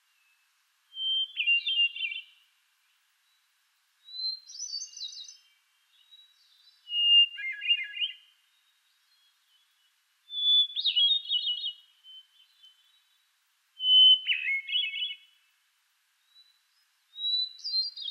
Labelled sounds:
Hermit Thrush (Catharus guttatus)